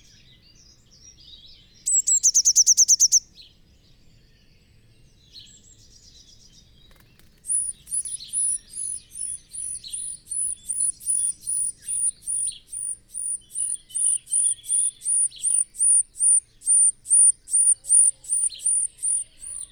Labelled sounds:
Eurasian Blue Tit (Cyanistes caeruleus)
- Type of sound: song